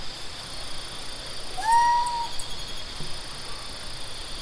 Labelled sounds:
Mottled Owl (Strix virgata)
- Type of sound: call
- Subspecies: borelliana
- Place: Caiçara, Piraí, Rio de Janeiro, Brazil
- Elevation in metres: 440
- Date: 2019-06-15 20:15